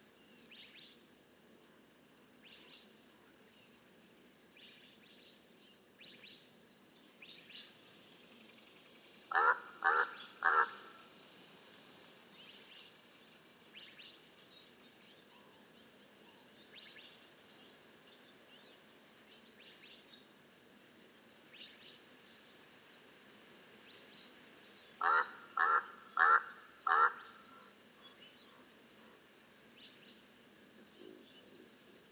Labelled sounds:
Northern Raven (Corvus corax)
- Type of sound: call